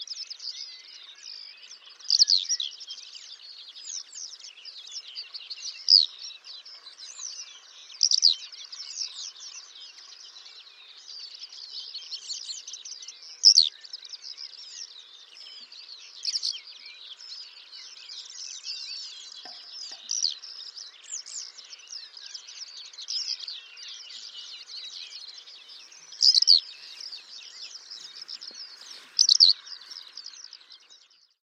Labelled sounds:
Eurasian Skylark (Alauda arvensis)